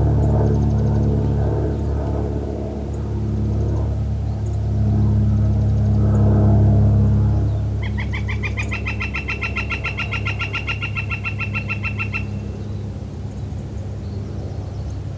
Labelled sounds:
Northern Flicker (Colaptes auratus)
- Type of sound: call